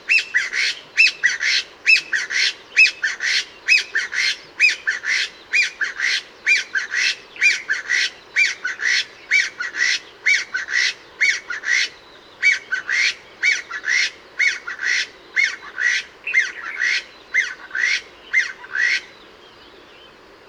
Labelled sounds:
Taiwan Bamboo Partridge (Bambusicola sonorivox)
- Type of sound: song
- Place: Qingshuigou Creek River fish reserve, Lugu Township, Nantou County, Taiwan Province, Taiwan
- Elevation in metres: 240
- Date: 2018-03-17 07:19